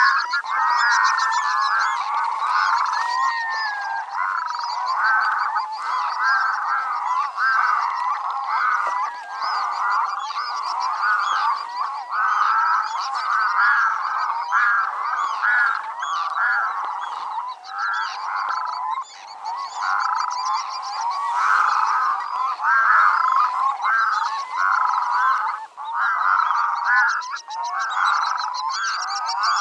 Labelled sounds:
Red-throated Loon (Gavia stellata)
- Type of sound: alarm call, call, song
- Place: Reykhólar, Westfjords Region, Iceland
- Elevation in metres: 10
- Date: 2018-07-19 05:00